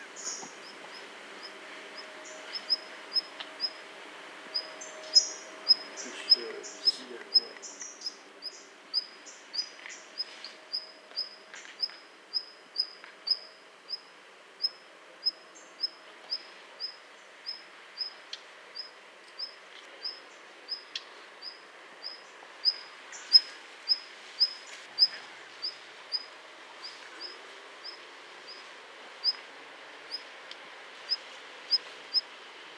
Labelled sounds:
Black Redstart (Phoenicurus ochruros)
- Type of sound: alarm call, begging call, call
- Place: Port-Vendres, Pyrénées-Orientales, Occitanie, France
- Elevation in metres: 40
- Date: 2018-05-20 06:00